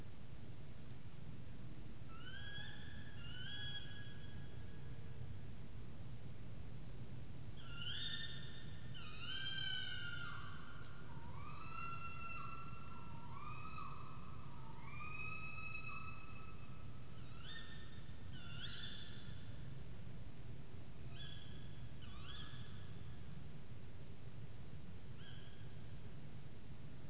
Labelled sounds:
Tawny Owl (Strix aluco)
- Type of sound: call
- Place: Lozorno, Malacky District, Bratislava Region, Slovakia
- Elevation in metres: 440
- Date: 2023-10-12 22:30